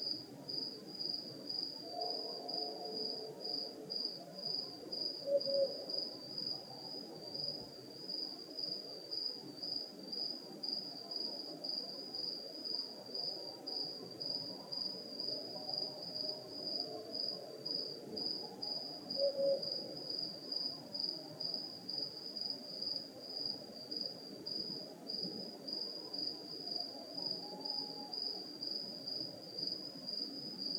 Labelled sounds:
Himalayan Owl (Strix nivicolum)